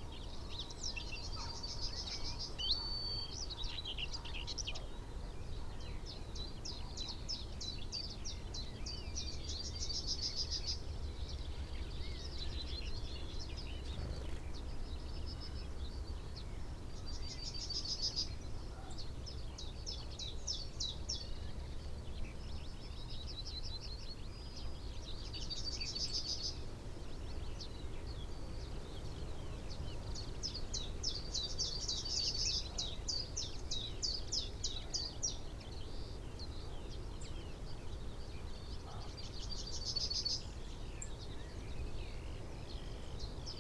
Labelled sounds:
Common Chiffchaff (Phylloscopus collybita)